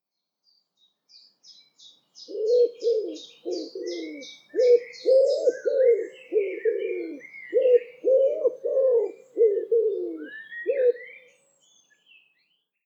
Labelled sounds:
Common Wood Pigeon (Columba palumbus)
- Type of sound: song
- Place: Dahler Höhe, Essen-Werden, Nordrhein-Westfalen, Germany
- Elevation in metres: 80
- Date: 2016-06-05 05:47